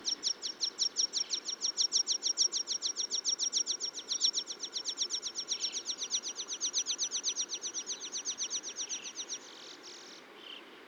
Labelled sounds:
Water Pipit (Anthus spinoletta)
- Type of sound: song
- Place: Le Reposoir, Haute-Savoie, Auvergne-Rhône-Alpes, France
- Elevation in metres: 2100
- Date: 2020-06-08 7:00